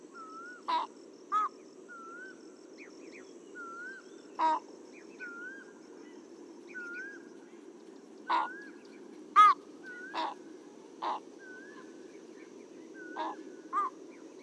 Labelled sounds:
Eurasian Bittern (Botaurus stellaris)
- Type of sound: flight call
- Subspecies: stellaris
- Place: Mai Po Nature Reserve, New Territories, Hong Kong, China
- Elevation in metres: 30
- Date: 2012-03-20 19:00